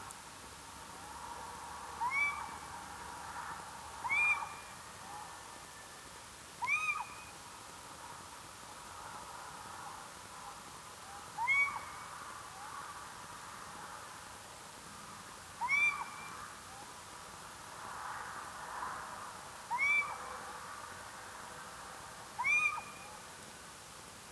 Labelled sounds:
Little Owl (Athene noctua)